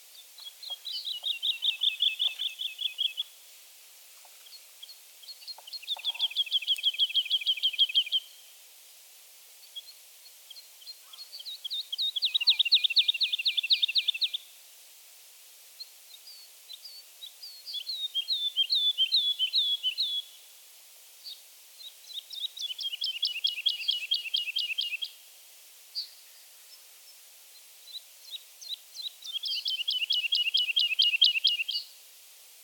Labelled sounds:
Woodlark (Lullula arborea)
- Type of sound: song
- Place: Jeziorsko, Gmina Warta (near Warta), Sieradz County, Łódzkie, Poland
- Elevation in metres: 120
- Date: 2020-03-08 13:10
- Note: sits on the wire